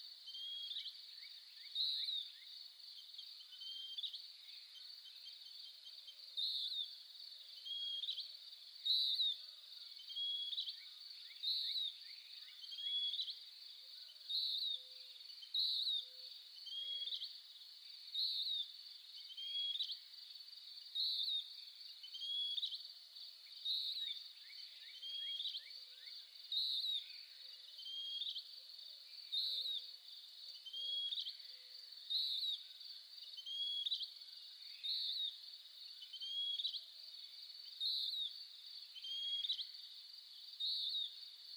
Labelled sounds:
Western Wood Pewee (Contopus sordidulus)
- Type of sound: dawn song